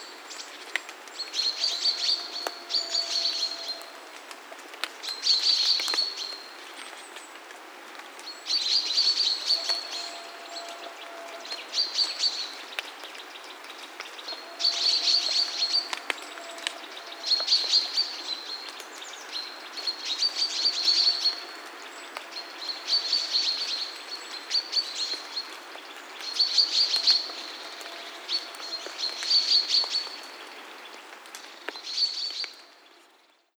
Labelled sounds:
Common Chaffinch (Fringilla coelebs)
- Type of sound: alarm call